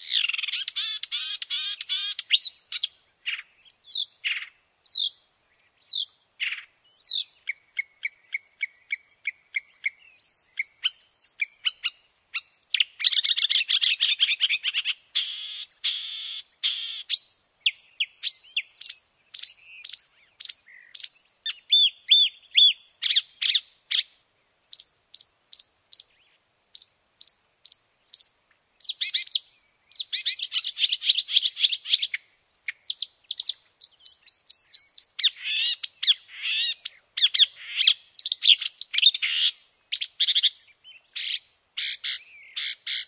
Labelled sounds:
Marsh Warbler (Acrocephalus palustris)